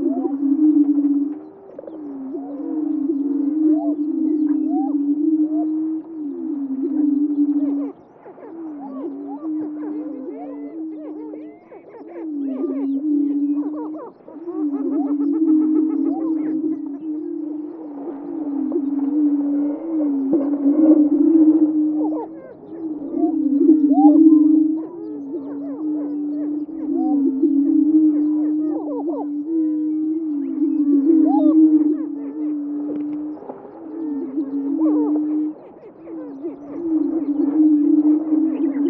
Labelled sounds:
Greater Prairie Chicken (Tympanuchus cupido)